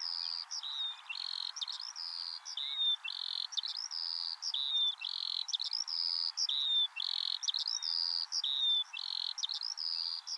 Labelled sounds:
Eurasian Skylark (Alauda arvensis)
- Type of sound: song